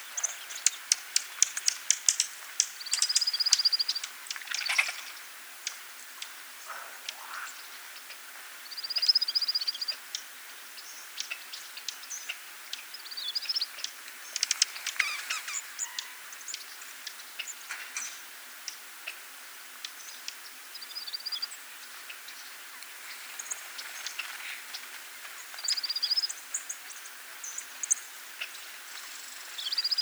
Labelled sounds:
Dark-eyed Junco (Junco hyemalis)